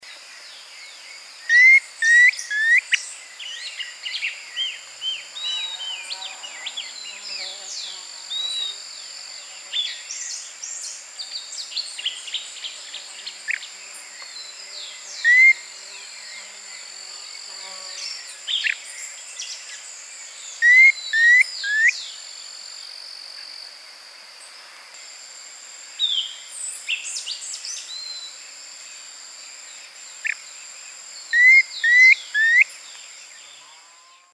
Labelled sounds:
Planalto Tyrannulet (Phyllomyias fasciatus)
- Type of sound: Song A
- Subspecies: brevirostris
- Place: Santa Catarina; near Urubici, Brazil
- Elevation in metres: 915
- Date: 2002-11-28 18:23
- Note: This is Song A in our DVD-ROM 'Birds of Brazil'